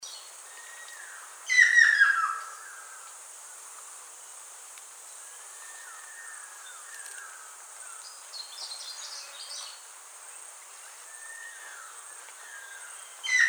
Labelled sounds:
Giant Coua (Coua gigas)
- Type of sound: song
- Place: Zombitse NP, Toliara Prov., Madagascar
- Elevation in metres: 780
- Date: 2007-11-23 10:00